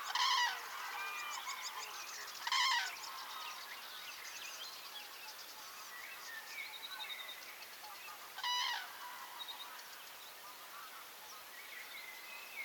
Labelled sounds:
Common Crane (Grus grus)